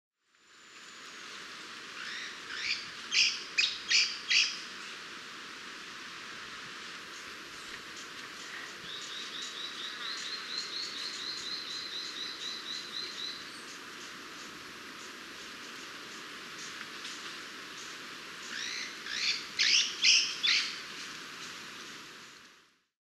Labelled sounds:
Sclater's Tyrannulet (Phyllomyias sclateri)
- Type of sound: call
- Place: Calilegua NP, Jujuy, Argentina
- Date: 2013-10-20 16:00